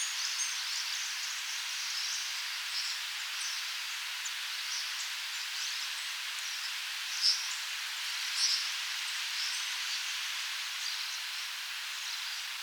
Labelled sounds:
Pale-footed Swallow (Orochelidon flavipes)